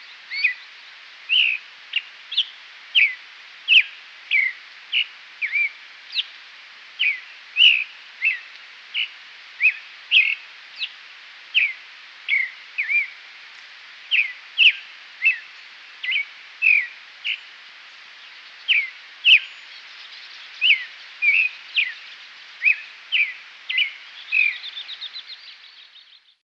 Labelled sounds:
Creamy-bellied Thrush (Turdus amaurochalinus)
- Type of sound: song